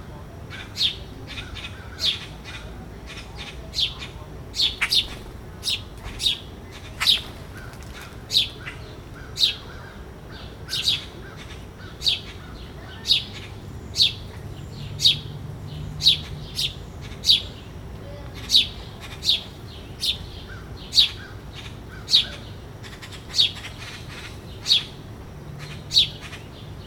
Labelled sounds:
House Sparrow (Passer domesticus)
- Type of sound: call